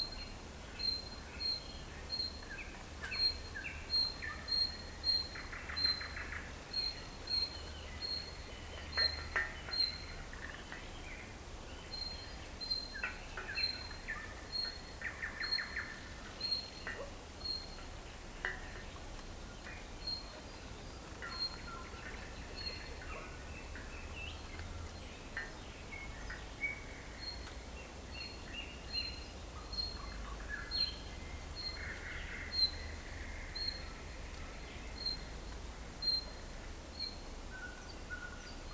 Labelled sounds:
Thrush Nightingale (Luscinia luscinia)
- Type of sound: alarm call